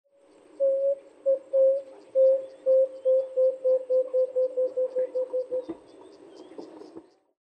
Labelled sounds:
Emerald-spotted Wood Dove (Turtur chalcospilos)
- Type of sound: song
- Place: Punda Maria area, Kruger National Park, Limpopo, South Africa
- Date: 2013-02-06 16:00